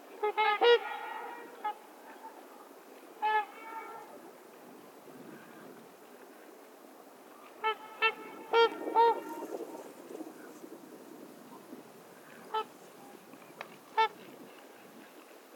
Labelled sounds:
Trumpeter Swan (Cygnus buccinator)